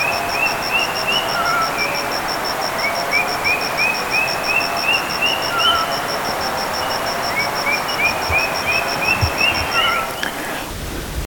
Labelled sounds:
Philippine Drongo-Cuckoo (Surniculus velutinus)
- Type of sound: call